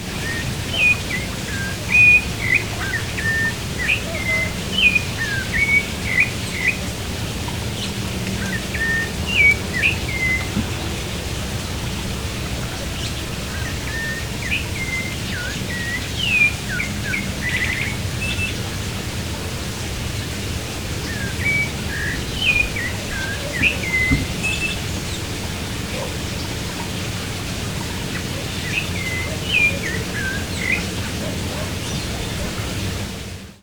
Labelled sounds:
Rufous-bellied Thrush (Turdus rufiventris)
- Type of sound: song